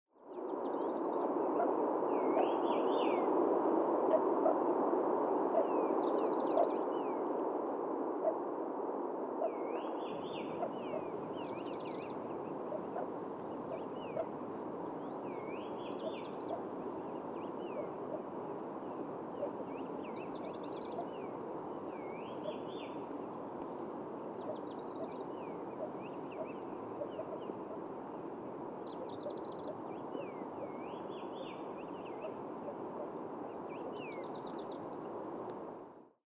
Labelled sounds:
Tibetan Partridge (Perdix hodgsoniae)